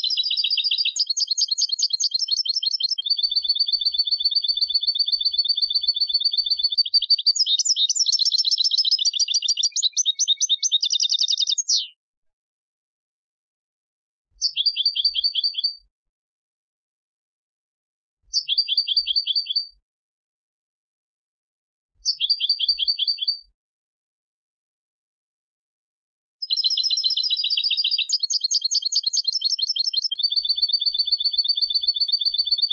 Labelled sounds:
European Goldfinch (Carduelis carduelis)
- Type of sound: song